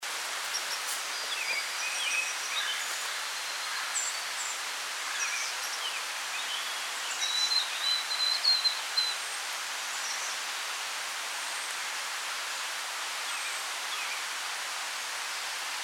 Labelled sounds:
White-throated Sparrow (Zonotrichia albicollis)
- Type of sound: call, song
- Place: W Lancaster, Lancaster Co., Pennsylvania, United States
- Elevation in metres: 90
- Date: 2013-05-20 11:00